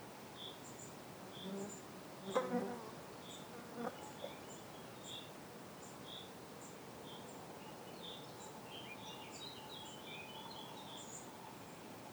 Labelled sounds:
Spotted Flycatcher (Muscicapa striata)